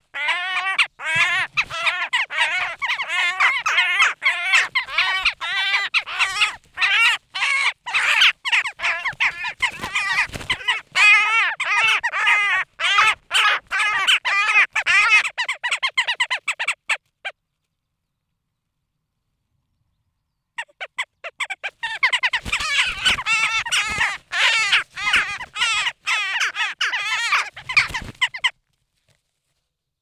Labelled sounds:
Western Jackdaw (Coloeus monedula)
- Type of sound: call
- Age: adult
- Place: near Hessay, York, England, United Kingdom
- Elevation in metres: 20
- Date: 2021-04-19 12:00
- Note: fight at nest as conspecific intruder enters occupied nest where female is incubating; resident pair & intruder present; very close, mic in nest